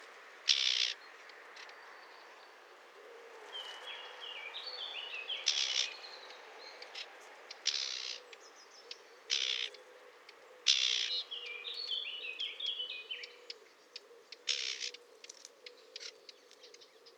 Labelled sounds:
Eurasian Reed Warbler (Acrocephalus scirpaceus)
- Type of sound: alarm call, call, various calls
- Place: Gif-sur-Yvette, Essonne, Île-de-France, France
- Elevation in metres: 70
- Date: 2020-07-26 06:00